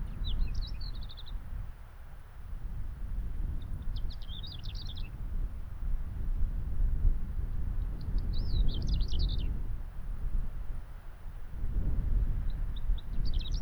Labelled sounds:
Greater Short-toed Lark (Calandrella brachydactyla)
- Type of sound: song